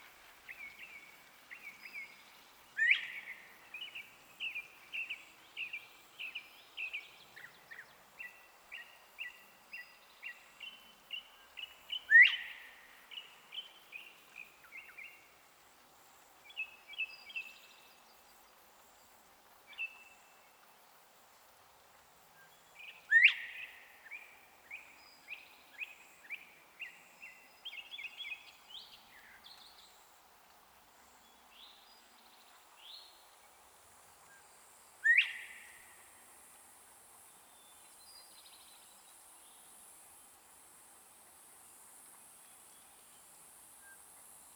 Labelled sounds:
Northern Bobwhite (Colinus virginianus)
- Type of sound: call